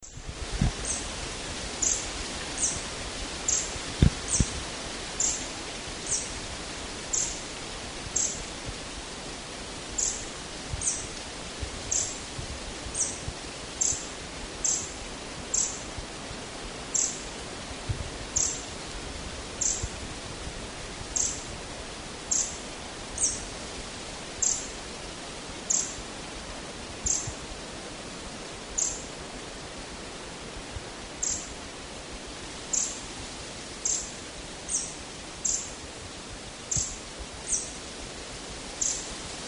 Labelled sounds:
Violet Sabrewing (Campylopterus hemileucurus)
- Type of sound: song
- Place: Reserva El Jaguar, Jinotega, Nicaragua
- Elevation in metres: 1300
- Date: 2014-02-16 16:00